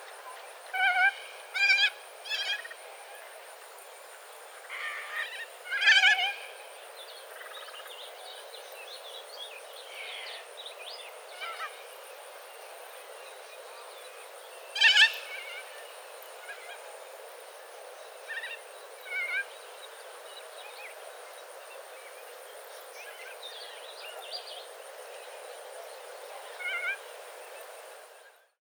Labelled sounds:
Little Corella (Cacatua sanguinea)
- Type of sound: call